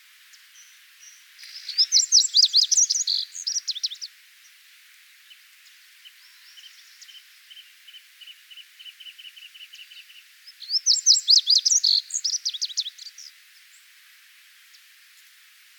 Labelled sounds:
Lazuli Bunting (Passerina amoena)
- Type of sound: song
- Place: Lower San Antonio Canyon, San Bernardino County, California, United States
- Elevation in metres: 760
- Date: 2021-04-24 09:40